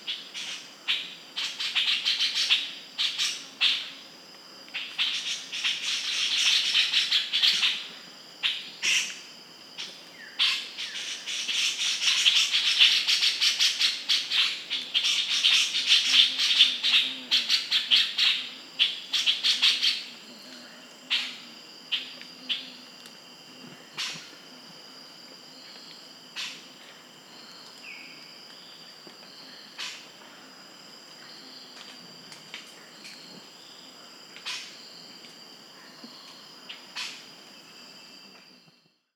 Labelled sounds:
Puff-throated Bulbul (Alophoixus pallidus)
- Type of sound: call